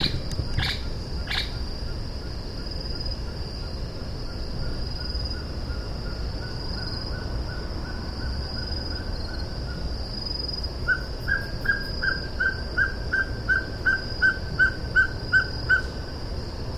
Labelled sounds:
Ferruginous Pygmy Owl (Glaucidium brasilianum)
- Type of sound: call, song
- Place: Camino al Parque la Estanzuela, Mexico
- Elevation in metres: 650
- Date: 2017-07-24 06:30